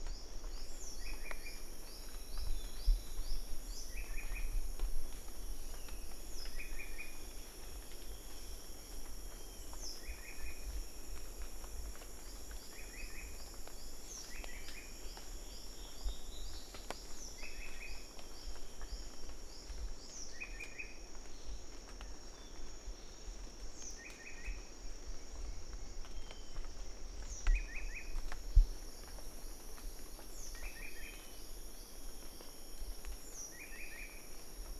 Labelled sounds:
White-breasted Wood Wren (Henicorhina leucosticta)
- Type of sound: a short song or 'song-like' call
- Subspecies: hauxwelli
- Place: Reserva Pumamaki, sector Lisanyacu, junto al río Illoculín, prov. Napo, Ecuador
- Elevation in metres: 750
- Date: 2024-03-23 13:00
- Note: Inside a dense second growth patch in mature forest. Subspecies assigned by distribution